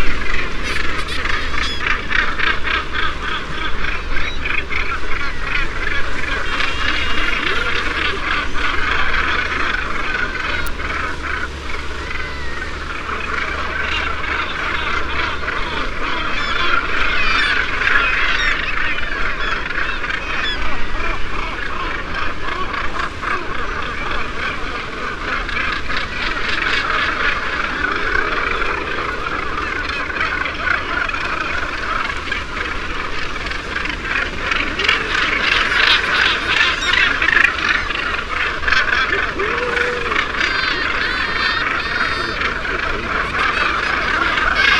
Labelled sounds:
Northern Gannet (Morus bassanus)